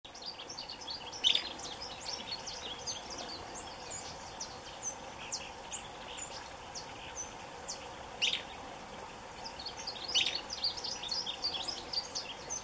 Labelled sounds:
Tawny-crowned Pygmy Tyrant (Euscarthmus meloryphus)
- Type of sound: call, song
- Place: Minas, Uruguay
- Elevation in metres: 150
- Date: 2014-10-29 15:00